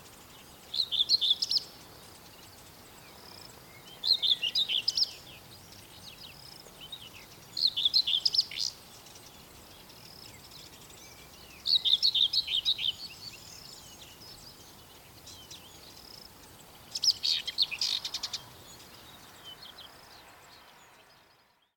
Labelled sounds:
Common Whitethroat (Curruca communis)
- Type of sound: song